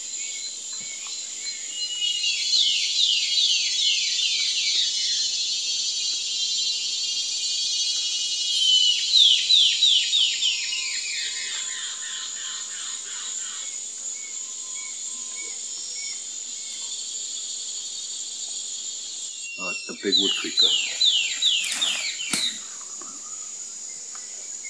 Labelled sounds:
White-breasted Antbird (Rhegmatorhina hoffmannsi)
- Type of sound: song
- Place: Igarapé Marmelo, Machadinho d'Oeste, Rondônia, Brazil
- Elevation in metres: 80
- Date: 2018-07-26 08:30